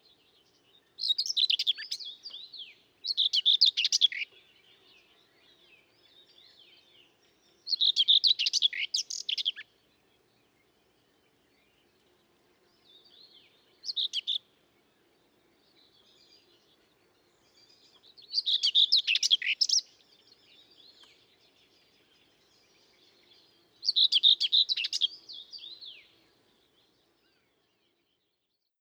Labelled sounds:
Common Whitethroat (Curruca communis)
- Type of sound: song